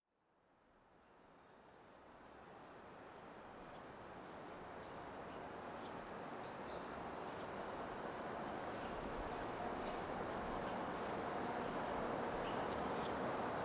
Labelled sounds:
Austral Blackbird (Curaeus curaeus)
- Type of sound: call
- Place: Parque San Borja, Santiago, Región Metropolitana, Chile
- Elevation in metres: 600
- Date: 2020-05-02 07:20
- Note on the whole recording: A flock of Austral Blackbirds foraged into a tree, meanwhile they sang these calls. I don't recognize it like song, because a song it's more complex, like other recording in XC´s collection